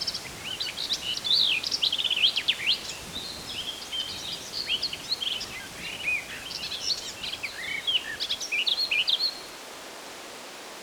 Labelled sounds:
Garden Warbler (Sylvia borin)